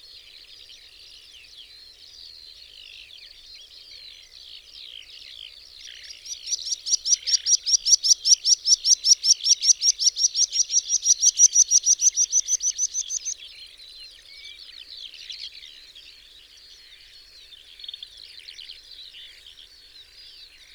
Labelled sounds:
Meadow Pipit (Anthus pratensis)
- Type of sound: song